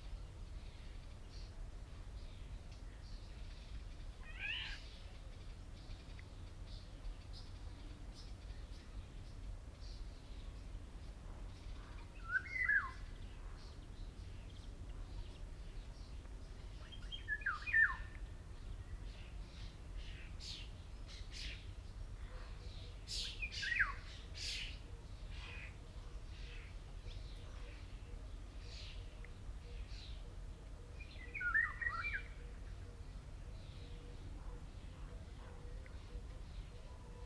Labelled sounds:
Eurasian Golden Oriole (Oriolus oriolus)